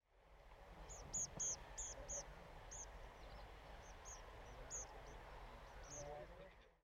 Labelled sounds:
Tree Pipit (Anthus trivialis)
- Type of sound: call
- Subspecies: trivialis
- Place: Ottenby, Öland, Sweden
- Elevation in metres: 0
- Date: 2023-09-10 10:00